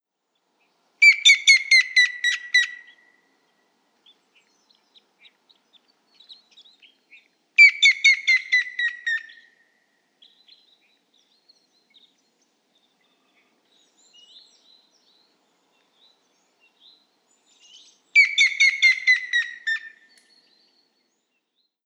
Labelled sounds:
Grey-headed Woodpecker (Picus canus)
- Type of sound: song
- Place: Baggböle, Umeå, Västerbottens län, Sweden
- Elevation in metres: 10
- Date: 2022-02-20 08:00